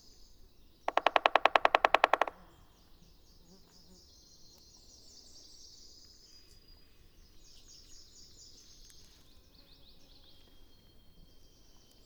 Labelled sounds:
American Three-toed Woodpecker (Picoides dorsalis)
- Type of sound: drumming